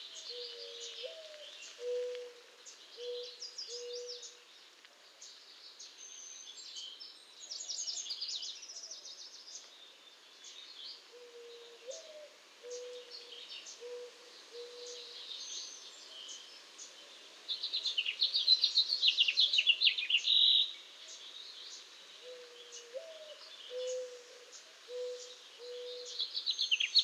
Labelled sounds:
House Finch (Haemorhous mexicanus)
- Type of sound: song